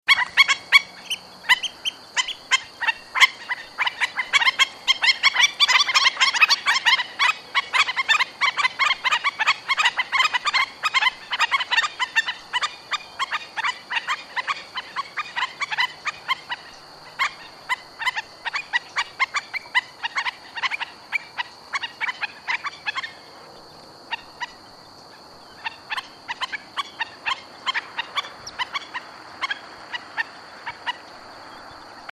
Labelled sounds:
Black-necked Stilt (Himantopus mexicanus)
- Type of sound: call
- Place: Santa Ana National Wildlife Refuge, Texas, United States
- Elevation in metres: 25
- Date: 2005-12-16 10:00
- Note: rapid series of call notes from a feeding flock